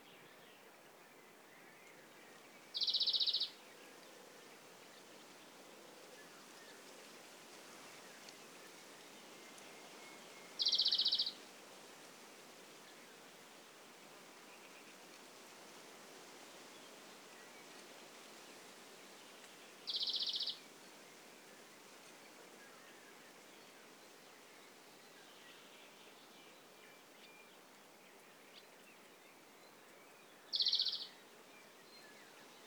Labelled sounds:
Eastern Bonelli's Warbler (Phylloscopus orientalis)